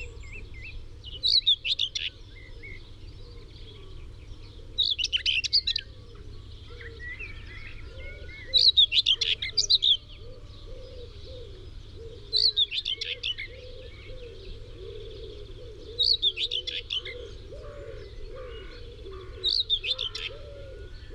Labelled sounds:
Common Whitethroat (Curruca communis)
- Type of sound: song